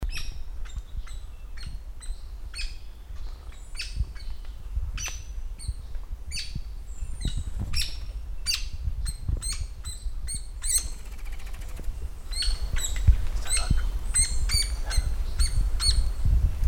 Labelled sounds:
Hairy Woodpecker (Leuconotopicus villosus)
- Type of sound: song
- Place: Cuericí, Cartago, Costa Rica
- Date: 2009-06-19